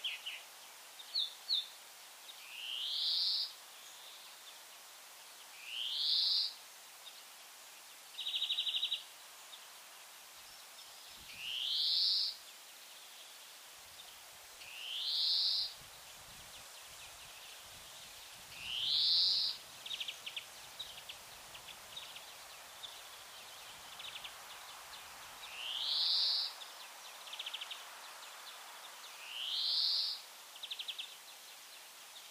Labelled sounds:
European Greenfinch (Chloris chloris)
- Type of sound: song